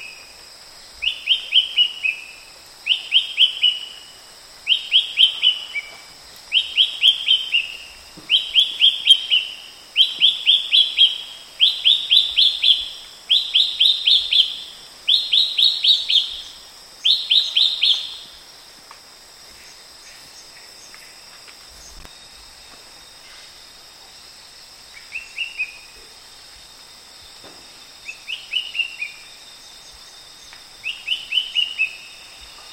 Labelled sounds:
Philippine Hawk-Cuckoo (Hierococcyx pectoralis)
- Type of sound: song